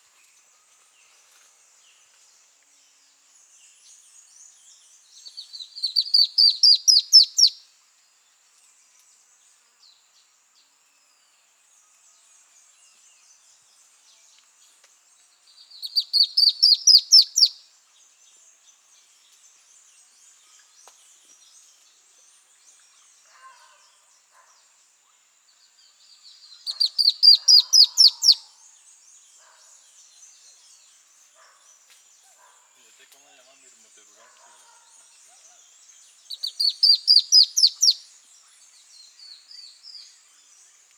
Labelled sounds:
Black-throated Antbird (Myrmophylax atrothorax)
- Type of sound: song